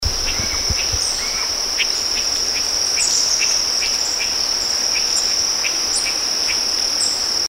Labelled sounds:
Banded Wattle-eye (Platysteira laticincta)
- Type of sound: call
- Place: Lake Awing, Bamenda Highlands, Cameroon
- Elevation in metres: 2150
- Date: 2012-04-06
- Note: One of a pair in mixed understory